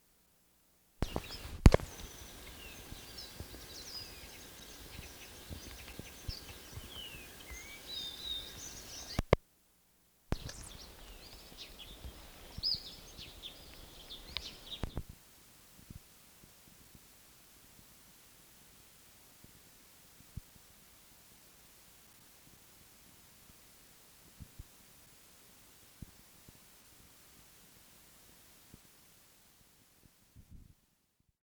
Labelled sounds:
Rwenzori Double-collared Sunbird (Cinnyris stuhlmanni)